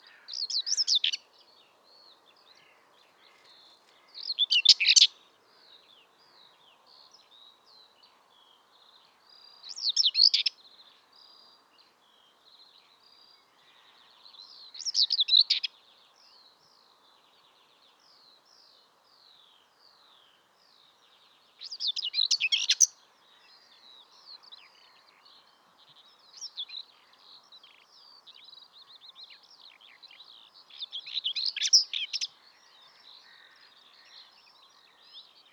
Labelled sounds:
Common Whitethroat (Curruca communis)
- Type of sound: song
- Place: Villepreux, Yvelines, Île-de-France, France
- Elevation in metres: 80
- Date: 2020-04-07 07:00